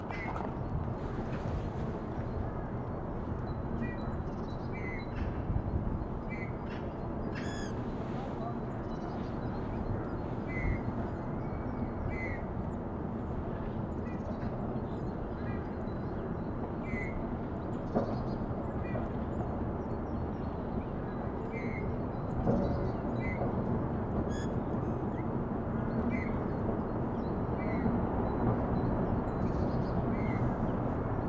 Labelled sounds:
Eurasian Bullfinch (Pyrrhula pyrrhula)
- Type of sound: call, duet
- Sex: female
- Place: L'vivs'ka city council (near L'viv), Lviv Oblast, Ukraine
- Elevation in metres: 340
- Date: 2024-03-15 10:30